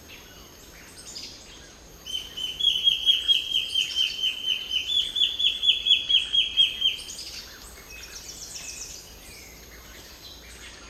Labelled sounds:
Zeledon's Antbird (Percnostola zeledoni)